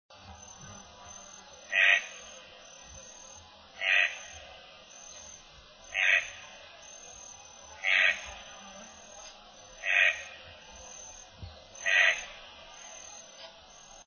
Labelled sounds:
Green-billed Toucan (Ramphastos dicolorus)
- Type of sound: song
- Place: Reserva Guaraní, Misiones, Argentina
- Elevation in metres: 250
- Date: 2005-04-05 9:25
- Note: after chasing other toucans